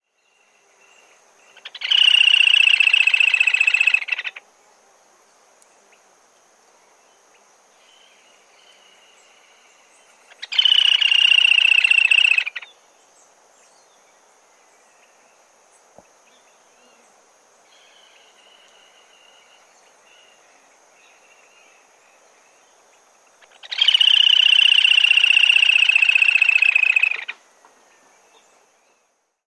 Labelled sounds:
Russet-crowned Crake (Rufirallus viridis)
- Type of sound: song
- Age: adult
- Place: Memorias del Bosque, Alejandría, Antioquia, Colombia
- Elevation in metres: 1700
- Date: 2020-04-07 08:27
- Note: Bird very close to the mic, in a thick bank